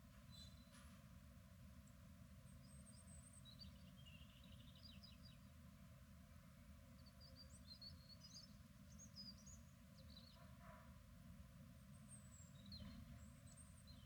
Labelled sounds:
Song Thrush (Turdus philomelos)